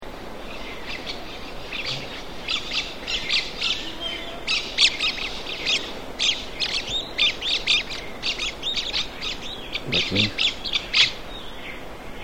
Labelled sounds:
Black-winged Parrot (Hapalopsittaca melanotis)
- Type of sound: flight call
- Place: Río Milluni low camp, near Titi Amaya; Inquisivi, La Paz, Bolivia
- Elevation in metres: 3100
- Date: 1993-11-22 7:30